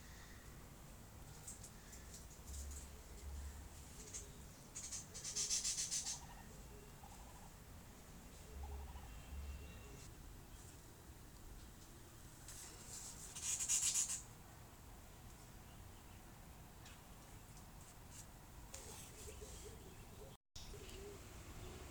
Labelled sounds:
Compact Weaver (Ploceus superciliosus)
- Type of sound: call, song
- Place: Gwarimpa, Abuja Municipal Area Council, Federal Capital Territory, Nigeria
- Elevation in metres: 480
- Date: 2021-07-18 17:00